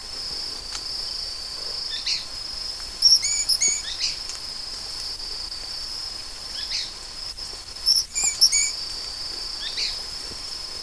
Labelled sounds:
Green-bellied Hummingbird (Saucerottia viridigaster)
- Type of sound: song
- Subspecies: cupreicauda
- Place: Soldier's Monument area, Bolivar 1200 -, Venezuela
- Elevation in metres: 1250
- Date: 1994-07-05